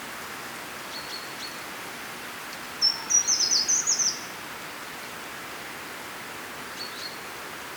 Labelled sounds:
Short-toed Treecreeper (Certhia brachydactyla)
- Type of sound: song
- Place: Monte Gordo, Vila Real de Santo António, Faro, Portugal
- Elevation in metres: 0
- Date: 2019-02-28 16:06